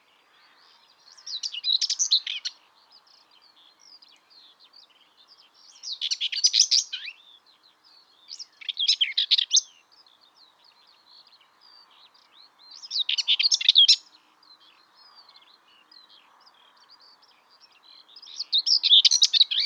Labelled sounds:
Common Whitethroat (Curruca communis)
- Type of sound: song